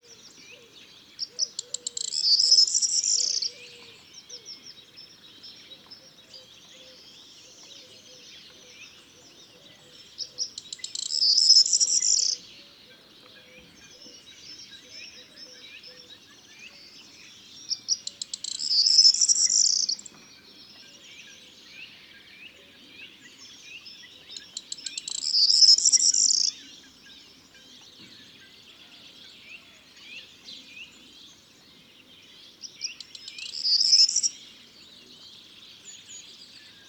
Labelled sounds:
Corn Bunting (Emberiza calandra)
- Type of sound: song
- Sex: male
- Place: PN de Monfrague, Extremadura, Spain
- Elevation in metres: 280
- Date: 2013-04-04 09:44